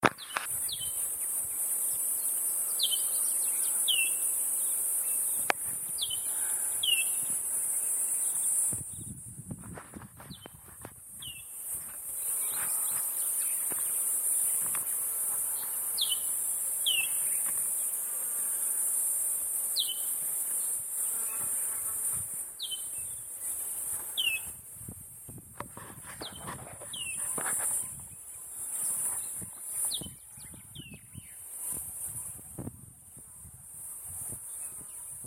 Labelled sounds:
Amethyst Sunbird (Chalcomitra amethystina)
- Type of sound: call
- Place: Deelfontein, Vredefort, Free State, South Africa
- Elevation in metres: 1400
- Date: 2016-11-09 11:30